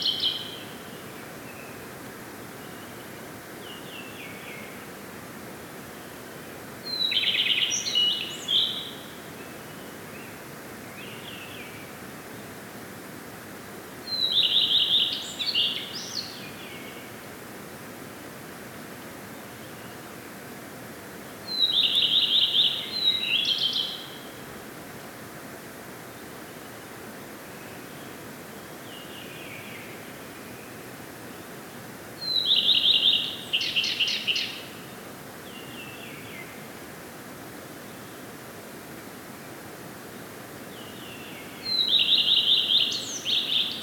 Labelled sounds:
Common Redstart (Phoenicurus phoenicurus)
- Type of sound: song